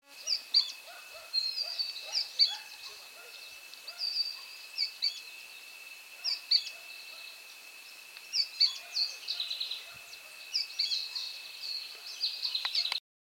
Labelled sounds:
Sooty-fronted Spinetail (Synallaxis frontalis)
- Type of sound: song
- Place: Belo Oriente, Minas Gerais, Brazil
- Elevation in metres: 260
- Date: 2013-10-14 11:00